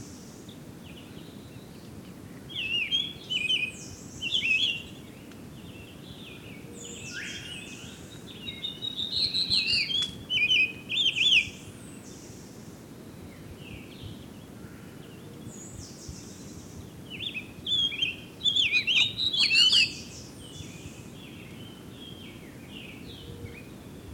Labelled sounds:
Plumbeous-backed Thrush (Turdus reevei)
- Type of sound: song